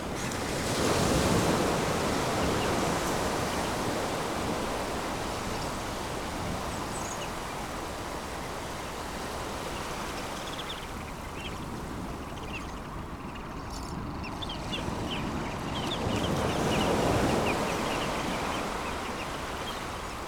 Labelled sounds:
Ruddy Turnstone (Arenaria interpres)
- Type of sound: call